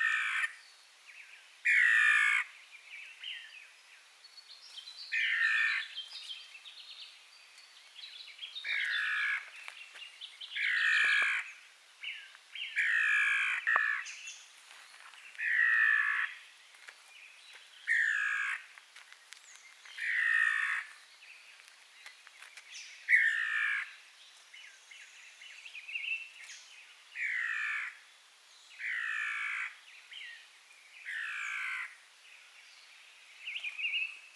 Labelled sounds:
Giant Antshrike (Batara cinerea)
- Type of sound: call